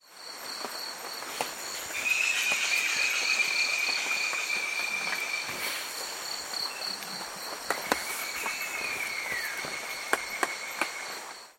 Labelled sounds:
Ashy Woodpecker (Mulleripicus fulvus)
- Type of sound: alarm call
- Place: Taluditi, Pohuwato, Gorontalo, Indonesia
- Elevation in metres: 80
- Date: 2014-08-15 06:00
- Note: Habitat: primary forest, near a river